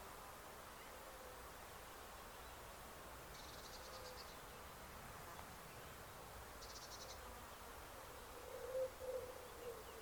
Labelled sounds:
Great Spotted Woodpecker (Dendrocopos major)
- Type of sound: call